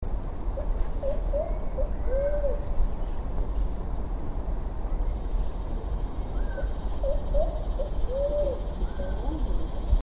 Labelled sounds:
Plumbeous Pigeon (Patagioenas plumbea)
- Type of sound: song
- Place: Brazil Angelina, Santa Catarina, Brazil
- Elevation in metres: 830
- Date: 2010-01-30